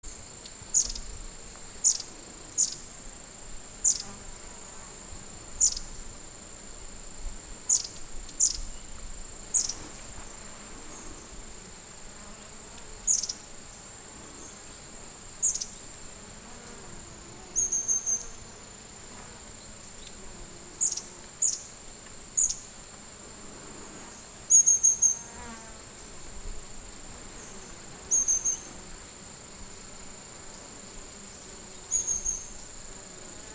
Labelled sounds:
Long-tailed Tit (Aegithalos caudatus)
- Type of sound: call
- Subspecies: major
- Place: Abchasia, Pizunda, Georgia
- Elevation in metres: 80
- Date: 2014-08-20 16:00